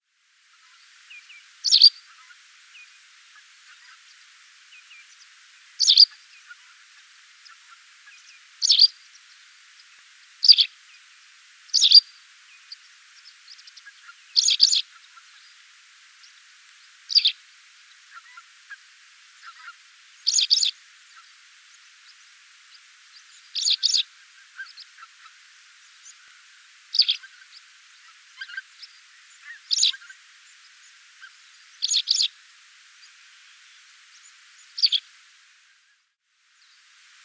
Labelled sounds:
White Wagtail (Motacilla alba)
- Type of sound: call
- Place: Helmsand, Elpersbüttel, Dithmarschen, Germany
- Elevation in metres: 0
- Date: 2011-09-27
- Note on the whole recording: on the dike near the shore of the wadden sea